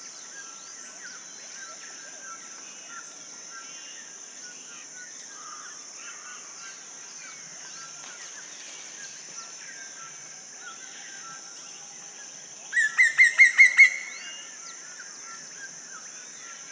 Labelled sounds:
Ringed Woodpecker (Celeus torquatus)
- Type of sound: song